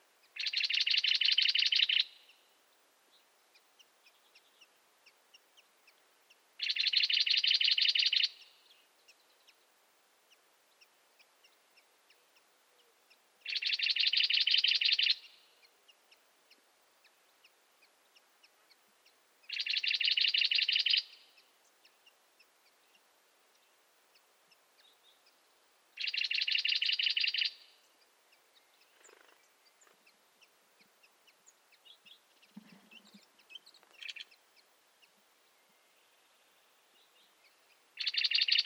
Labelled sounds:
Juniper Titmouse (Baeolophus ridgwayi)
- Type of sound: song